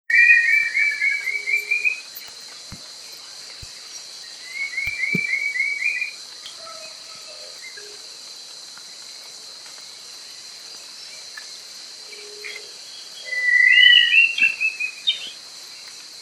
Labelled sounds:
Red-billed Scythebill (Campylorhamphus trochilirostris)
- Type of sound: song
- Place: Nerópolis, Goiás, Brazil
- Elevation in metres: 850
- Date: 2018-02-25 06:05